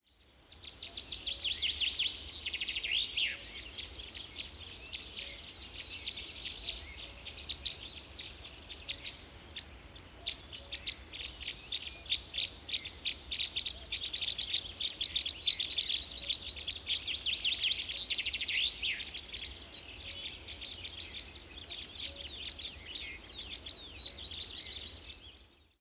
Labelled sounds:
Red Crossbill (Loxia curvirostra)
- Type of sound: flight call
- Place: Stor-Bränntjärnmyran, Vindeln Municipality, Västerbottens län, Sweden
- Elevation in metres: 220
- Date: 2023-06-09 05:00